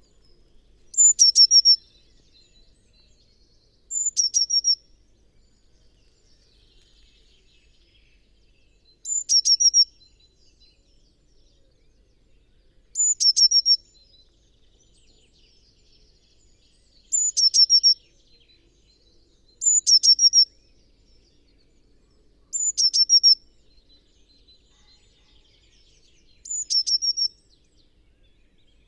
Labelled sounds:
Eurasian Blue Tit (Cyanistes caeruleus)
- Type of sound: call